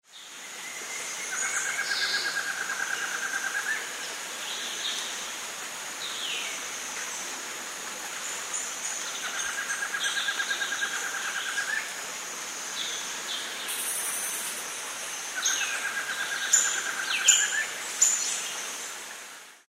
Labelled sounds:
Black-crowned Antshrike (Thamnophilus atrinucha)
- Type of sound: song
- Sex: male
- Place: Reserva Natural Cauquitá, Colombia
- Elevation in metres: 1100
- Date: 2020-06-15 07:00